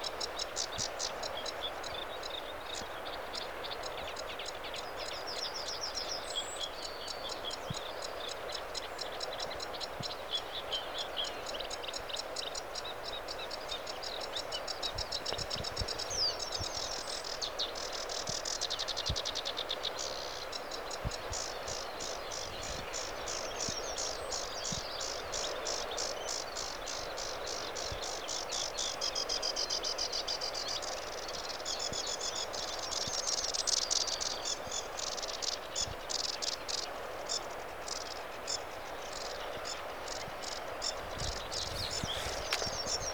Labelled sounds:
Sedge Warbler (Acrocephalus schoenobaenus)
- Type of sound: song